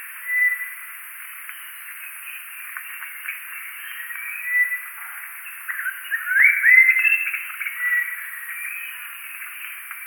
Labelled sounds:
Tanzanian Illadopsis (Illadopsis distans)
- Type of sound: song